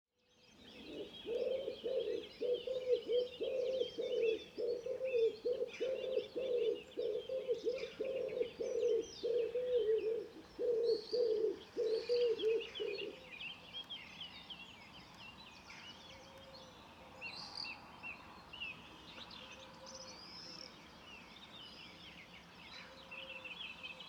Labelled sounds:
Common Wood Pigeon (Columba palumbus)
- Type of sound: aberrant, song
- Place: Cordes-sur-Ciel, Tarn, Occitanie, France
- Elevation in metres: 280
- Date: 2022-06-29 06:20
- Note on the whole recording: High-pass filtered. ls-14 + esm aom5024